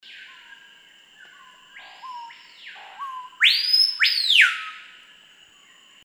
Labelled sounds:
Screaming Piha (Lipaugus vociferans)
- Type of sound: canto
- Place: Acampamento do IFT - M1, Paragominas-PA, Pará, Brazil
- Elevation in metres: 159
- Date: 2017-04-10 08:45
- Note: habitat:Amazônia - Centro Belém; recorder:Sony PCM-M10; microphone:Sennheiser ME-066; volume setting:3.; weather:Ensolarado